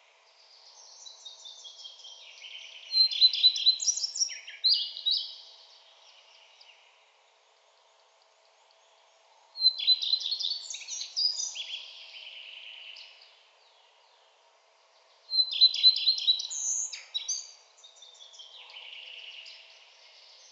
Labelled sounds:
Common Redstart (Phoenicurus phoenicurus)
- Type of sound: song